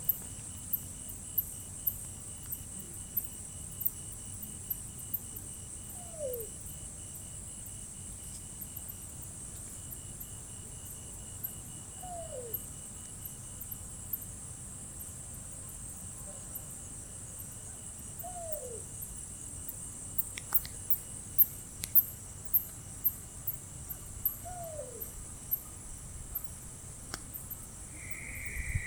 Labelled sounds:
Northern White-faced Owl (Ptilopsis leucotis)
- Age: adult
- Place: University Campus, Maiduguri, Borno, Nigeria
- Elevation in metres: 340
- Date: 2021-06-16 20:00